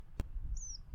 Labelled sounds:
Red-throated Pipit (Anthus cervinus)
- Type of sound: flight call
- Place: Maashorst - Brobbelbies, Netherlands
- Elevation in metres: 20
- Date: 2020-09-23 09:55
- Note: During migration counting